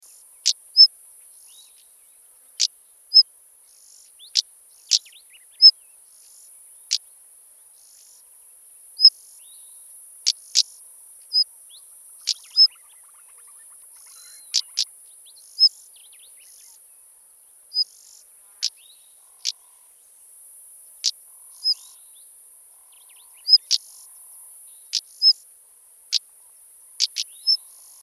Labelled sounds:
African Stonechat (Saxicola torquatus)
- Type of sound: alarm call
- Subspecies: torquatus
- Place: Greater Plettenberg Bay (near Plettenberg Bay), South Cape DC, Western Cape, South Africa
- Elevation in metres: 80
- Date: 1963-11-18 08:00